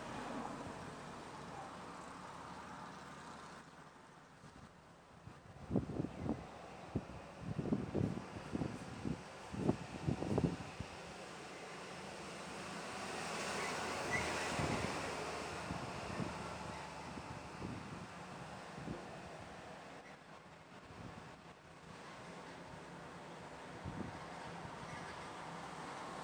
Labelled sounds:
Common Myna (Acridotheres tristis)
- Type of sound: song